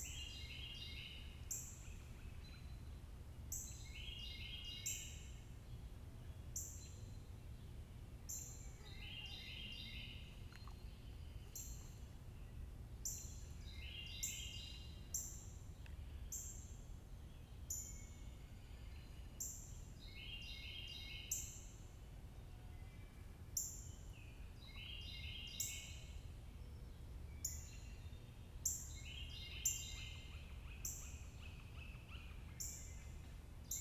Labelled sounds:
Northern Cardinal (Cardinalis cardinalis)
- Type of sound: call